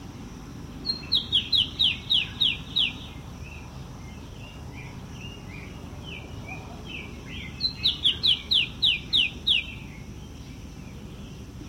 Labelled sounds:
Splendid Sunbird (Cinnyris coccinigastrus)
- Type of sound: song